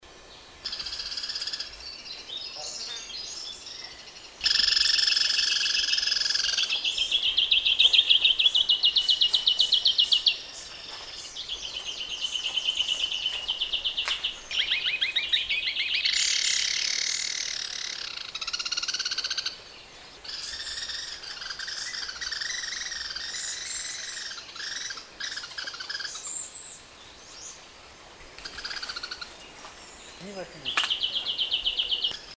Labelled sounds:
Thamnornis (Thamnornis chloropetoides)
- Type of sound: call, song
- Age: juvenile
- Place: Parc Mosa, Ifaty, Toliara, Madagascar
- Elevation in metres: 20
- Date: 2013-11-13 09:30